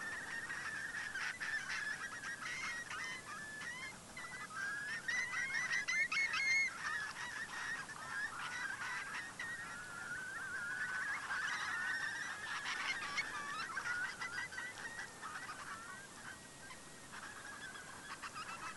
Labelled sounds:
Eurasian Whimbrel (Numenius phaeopus)
- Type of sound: chatter